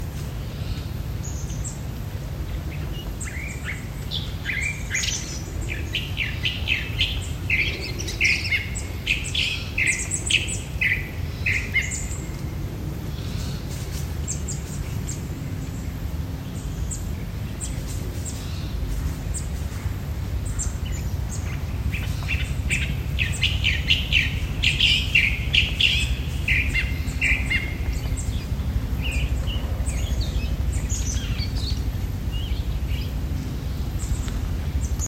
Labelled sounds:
California Thrasher (Toxostoma redivivum)
- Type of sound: imitation, song
- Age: adult
- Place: Corralitos, Santa Cruz County, California, United States
- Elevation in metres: 70
- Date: 2021-09-25 09:50
- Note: This thrasher was recorded on a somewhat cloudy day. It was singing around a clearing on the side of the road where some houses were, but otherwise in an area-typical forest with willows, live oaks, and eucalyptus. It was mostly singing original notes, though it did some mimicry, including Acorn Woodpecker and possibly a chickadee or titmouse. This recording was modified using Audacity, having its volume boosted and excess handling noise removed